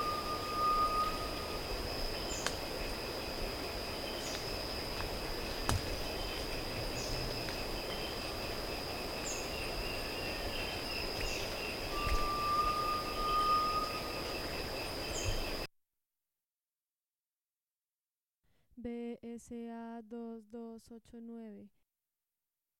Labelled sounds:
Cinereous Tinamou (Crypturellus cinereus)
- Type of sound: song